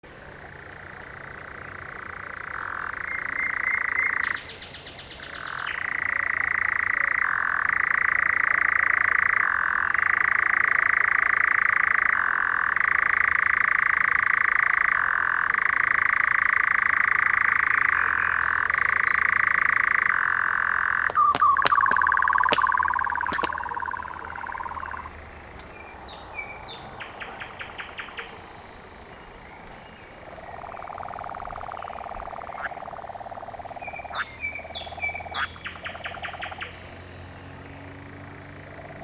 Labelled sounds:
European Nightjar (Caprimulgus europaeus)
- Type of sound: full song
- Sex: male
- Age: adult
- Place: Yamanchurino, Yalchiksky District, Chuvashia Republic, Russian Federation
- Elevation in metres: 100
- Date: 2023-05-26 00:30